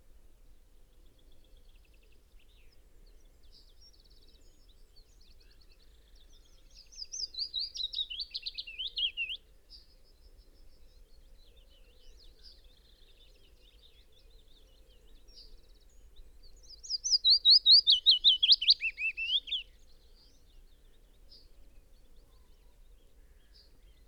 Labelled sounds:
Willow Warbler (Phylloscopus trochilus)
- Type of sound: song